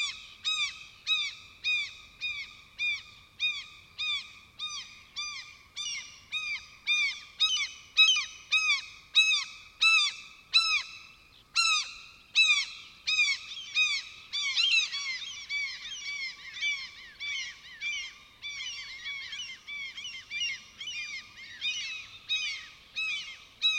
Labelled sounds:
Common Gull (Larus canus)